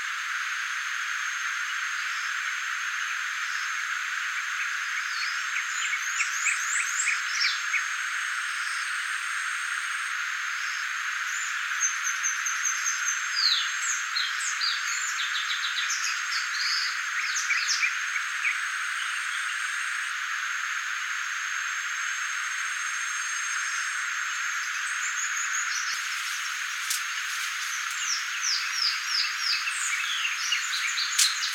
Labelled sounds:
Thick-billed Seedeater (Crithagra burtoni)
- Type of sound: song